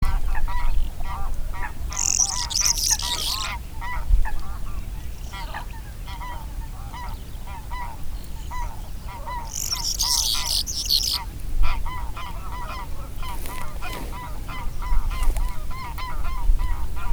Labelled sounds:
Calandra Lark (Melanocorypha calandra)
- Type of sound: flight call
- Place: Priyutnenskiy rayon, Respublika Kalmykiya, Russian Federation
- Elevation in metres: 10
- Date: 2017-04-13 09:30